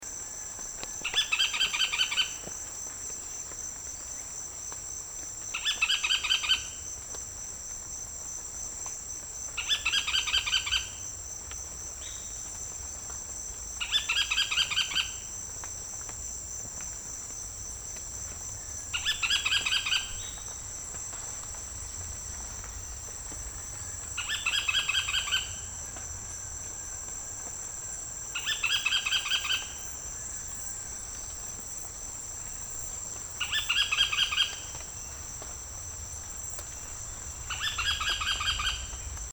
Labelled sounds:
White-eyed Foliage-gleaner (Automolus leucophthalmus)
- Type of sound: song
- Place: Juerana & Sapucaia Reserve - Maraú, Brazil
- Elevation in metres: 80
- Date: 2011-10-24 15:03